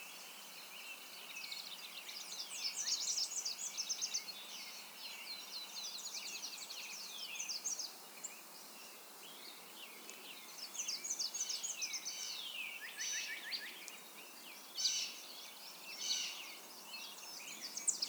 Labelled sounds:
Golden-winged Warbler (Vermivora chrysoptera)
- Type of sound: song